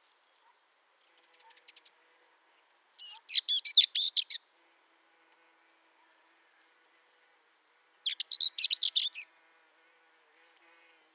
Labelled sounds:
Moltoni's Warbler (Curruca subalpina)